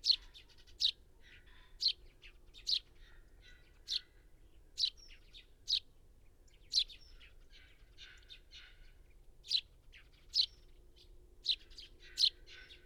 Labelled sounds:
Eurasian Tree Sparrow (Passer montanus)
- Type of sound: call